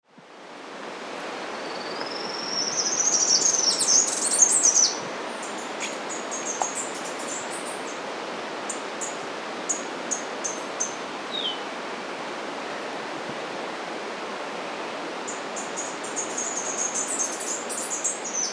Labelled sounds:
Three-striped Warbler (Basileuterus tristriatus)
- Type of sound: call, song
- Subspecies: tristriatus
- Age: adult
- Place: Parque Nacional Podocarpus, Bombuscaro, Zamora Chinchipe, Ecuador
- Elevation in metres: 1000
- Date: 2015-11-24 07:00